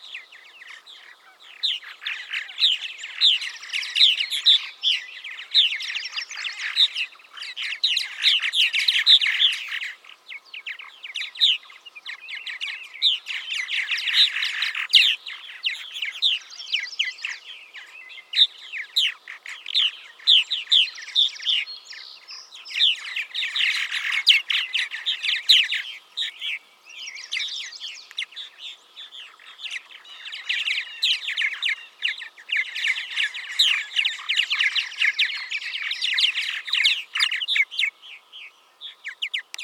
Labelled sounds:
Purple Martin (Progne subis)